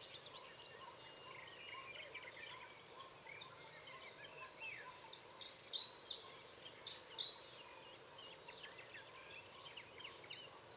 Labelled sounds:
Common Chiffchaff (Phylloscopus collybita)
- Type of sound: song